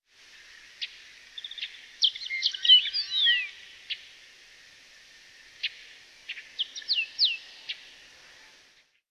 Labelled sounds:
Yellow-winged Blackbird (Agelasticus thilius)
- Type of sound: call, song
- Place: Huacarpay lake, Cuzco, Peru
- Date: 2009-07-18 09:00
- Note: ID certainty 100%. (Archiv. tape 541 side A track 23 seq. A)